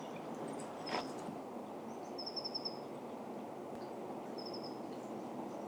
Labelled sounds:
Dunnock (Prunella modularis)
- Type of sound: flight call
- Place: Sönnerstgrundet, Umeå, Västerbottens län, Sweden
- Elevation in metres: 0
- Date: 2017-10-18 08:00